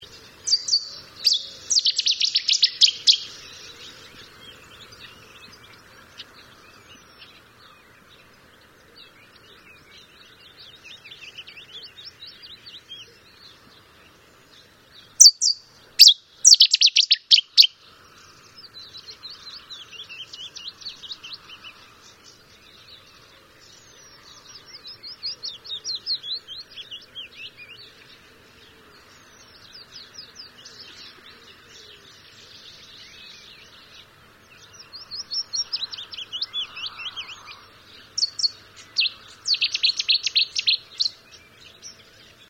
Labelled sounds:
Cetti's Warbler (Cettia cetti)
- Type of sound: song
- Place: Embassament d'Utxesa-Secà, Segrià, Catalunya, Spain
- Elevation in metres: 150
- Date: 2016-03-25 09:00